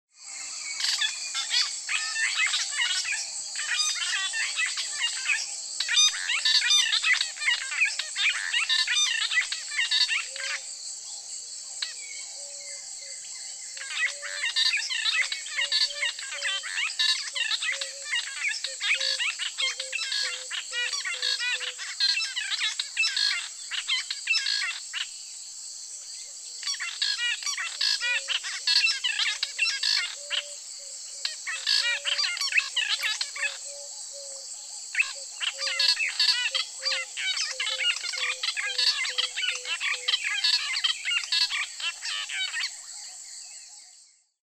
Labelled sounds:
Glossy-backed Drongo (Dicrurus divaricatus)
- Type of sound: song
- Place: Marakissa, Kombo Central, West Coast Region, Gambia
- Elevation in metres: 20
- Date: 2018-06-28 07:00